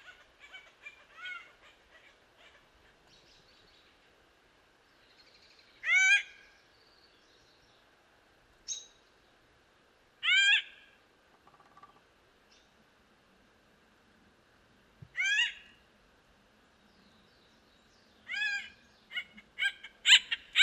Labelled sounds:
Acorn Woodpecker (Melanerpes formicivorus)